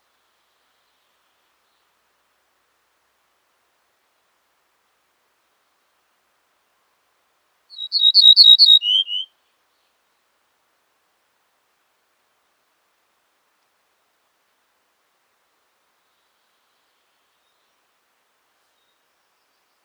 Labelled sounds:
Ortolan Bunting (Emberiza hortulana)
- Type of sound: song